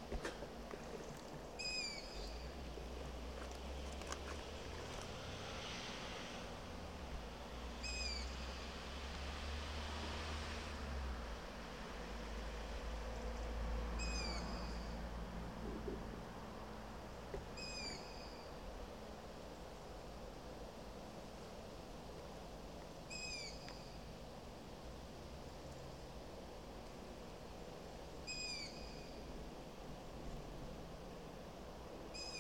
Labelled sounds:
Long-eared Owl (Asio otus)
- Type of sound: begging call